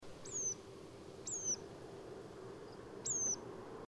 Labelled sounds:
Red-throated Pipit (Anthus cervinus)
- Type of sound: call
- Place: Yanbu Al Bahr, Al Madinah Province, Saudi Arabia
- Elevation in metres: 20
- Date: 2018-11-11 17:30